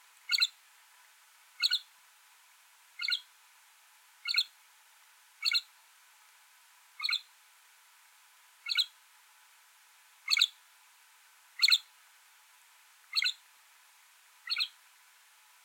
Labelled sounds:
Northern Shrike (Lanius borealis)
- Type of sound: call
- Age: adult
- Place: Ice Cut, North Slope, Alaska, United States
- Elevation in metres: 340
- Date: 2020-05-02 14:00